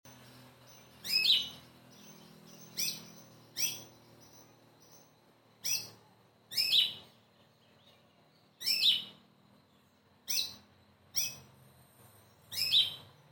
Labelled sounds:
Black-billed Thrush (Turdus ignobilis)
- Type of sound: call
- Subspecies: debilis
- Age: adult
- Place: Cruzeiro do Sul, Cruzeiro do Sul, Acre, Brazil
- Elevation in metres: 180
- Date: 2020-12-12 14:42